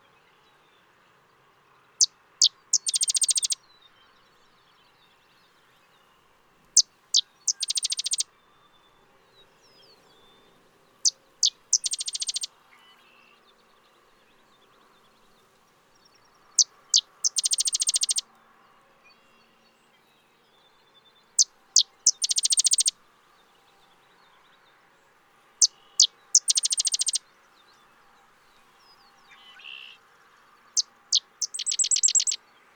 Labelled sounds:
Sedge Wren (Cistothorus stellaris)